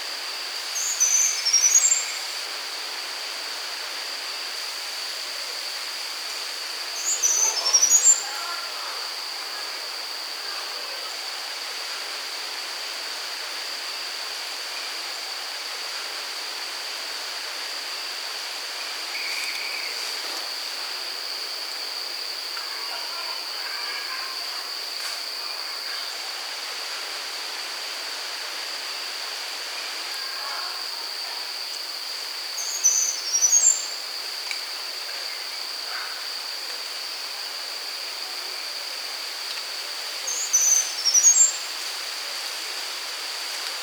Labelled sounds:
Damar Flycatcher (Ficedula henrici)
- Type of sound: song